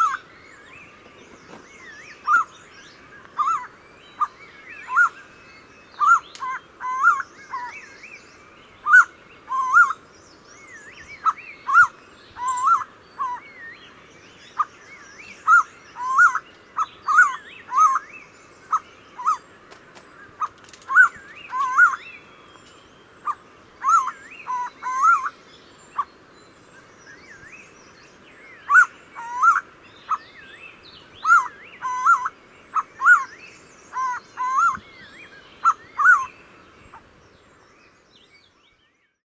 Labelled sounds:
Striated Laughingthrush (Grammatoptila striata)
- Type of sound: song